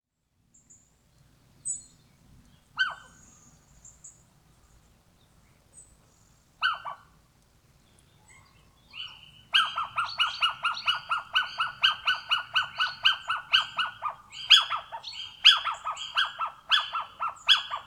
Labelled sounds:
Little Owl (Athene noctua)
- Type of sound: call
- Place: Arrondissement de Montbard (near Chassey), Côte-d'Or, Bourgogne-Franche-Comté, France
- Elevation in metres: 311
- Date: 2021-10-22 10:41